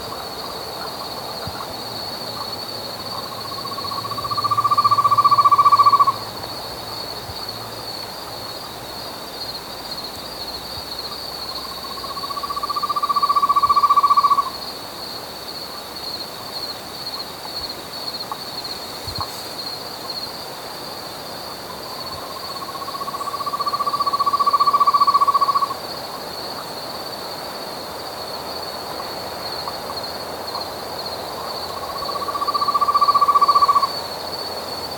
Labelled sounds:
Buff-fronted Owl (Aegolius harrisii)
- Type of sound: song
- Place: Area de Conservación Privada San Antonio, Peru
- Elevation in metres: 2100
- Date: 2014-07-02 20:30